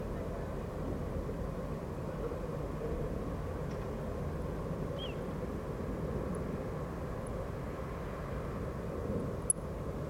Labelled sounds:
Little Ringed Plover (Charadrius dubius)
- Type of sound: nocturnal flight call
- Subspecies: curonicus
- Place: Devesa de L'Albufera, Valencia, Spain
- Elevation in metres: 0
- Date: 2023-05-20 23:00